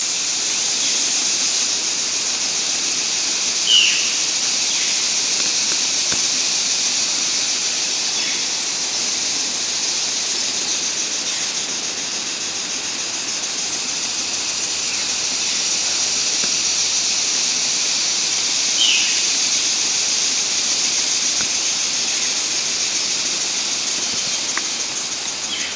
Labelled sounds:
Violaceous Jay (Cyanocorax violaceus)
- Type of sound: call
- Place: Santa María, Boyacá, Colombia
- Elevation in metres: 850
- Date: 2016-04-20 09:00